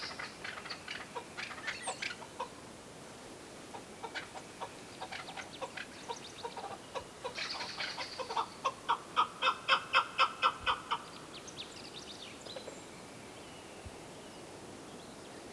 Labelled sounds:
Chukar Partridge (Alectoris chukar)
- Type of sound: song